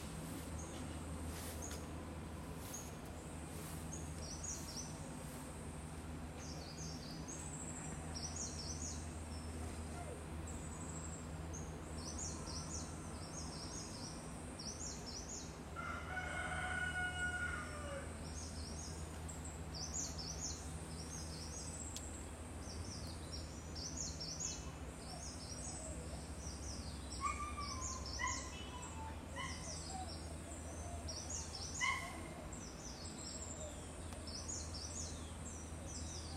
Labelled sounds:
Ashy-throated Warbler (Phylloscopus maculipennis)
- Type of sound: call, song
- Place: Baihexi, Dali, Yunnan, China
- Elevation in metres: 2400
- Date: 2021-10-30 8:20